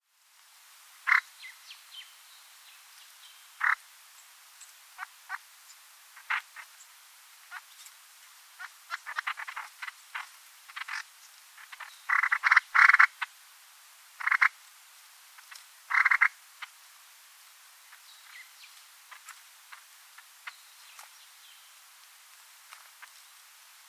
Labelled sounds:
Terrestrial Brownbul (Phyllastrephus terrestris)
- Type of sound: call
- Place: Bathurst, South Africa
- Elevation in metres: 260
- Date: 2018-09-01 08:00
- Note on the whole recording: At least two birds creeping about the undergrowth in a tangled thicket in valley bush